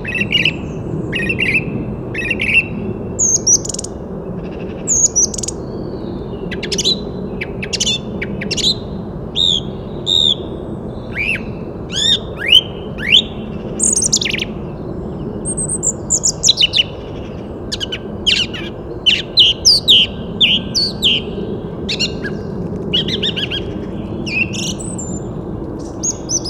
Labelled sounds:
Song Thrush (Turdus philomelos)